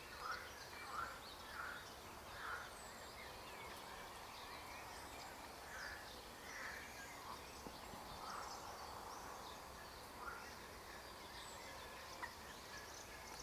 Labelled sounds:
Common Moorhen (Gallinula chloropus)
- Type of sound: call